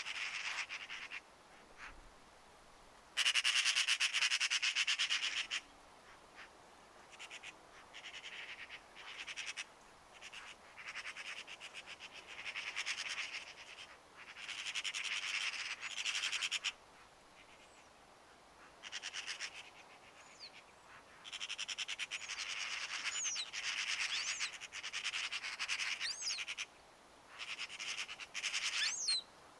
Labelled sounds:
Eurasian Magpie (Pica pica)
- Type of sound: call